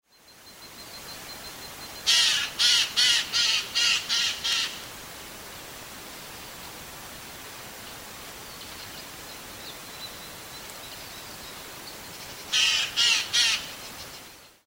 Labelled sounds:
Purplish-backed Jay (Cyanocorax beecheii)
- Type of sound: call
- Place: La Noria Road, Sinaloa, Mexico
- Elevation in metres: 130
- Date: 2008-12-28 07:30